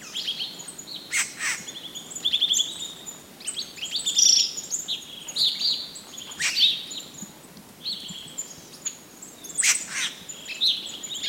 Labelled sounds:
Thick-billed Euphonia (Euphonia laniirostris)